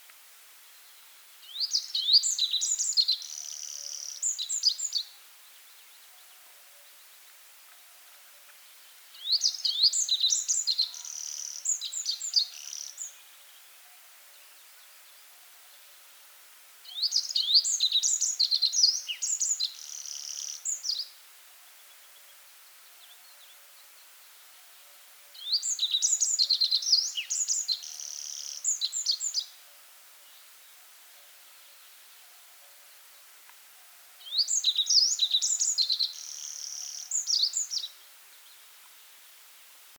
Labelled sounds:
Olive-backed Pipit (Anthus hodgsoni)
- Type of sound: song